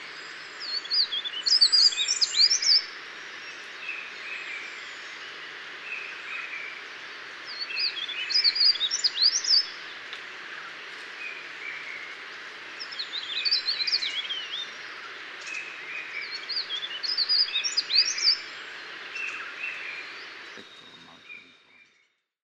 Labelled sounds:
Black-capped White-eye (Zosterops atricapilla)
- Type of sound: song